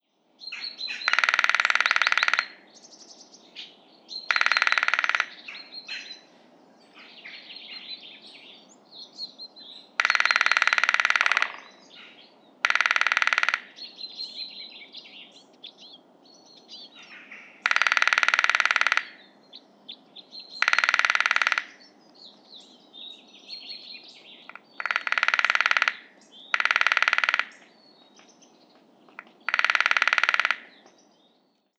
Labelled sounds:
Lesser Spotted Woodpecker (Dryobates minor)
- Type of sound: drumming
- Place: Baggböle, Umeå, Västerbottens län, Sweden
- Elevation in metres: 10
- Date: 2022-04-11 07:00